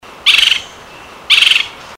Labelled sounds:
Hoffmann's Woodpecker (Melanerpes hoffmannii)
- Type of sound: call
- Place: Hotel Bougainvillea, San Jose, Costa Rica
- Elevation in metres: 1200
- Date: 2012-06-28
- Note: Several birds moving about the gardens